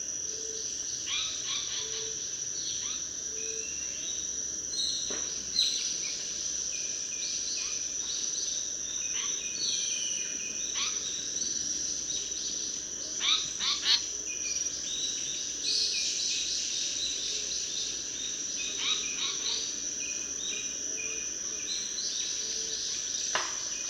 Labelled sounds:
Japanese Paradise Flycatcher (Terpsiphone atrocaudata)
- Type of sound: call